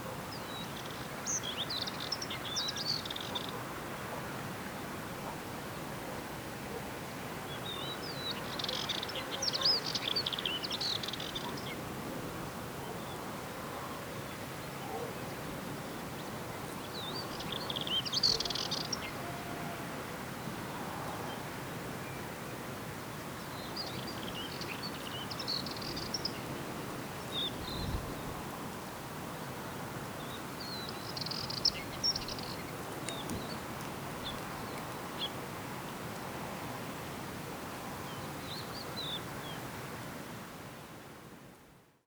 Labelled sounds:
Sardinian Warbler (Curruca melanocephala)
- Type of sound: song